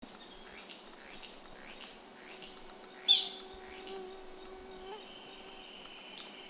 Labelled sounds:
Black-tailed Tityra (Tityra cayana)
- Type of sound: song
- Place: Sucupira - Santa Cruz Cabrália, Bahia, Brazil
- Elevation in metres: 80
- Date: 2013-10-18 07:00
- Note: FCF01088 - Fonoteca Casa da Floresta